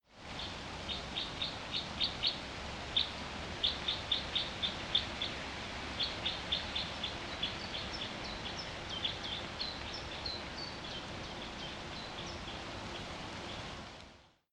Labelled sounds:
Red Crossbill (Loxia curvirostra)
- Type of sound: flight call
- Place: Vindeln, Vindeln Municipality, Västerbottens län, Sweden
- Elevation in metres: 170
- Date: 2020-06-29 12:00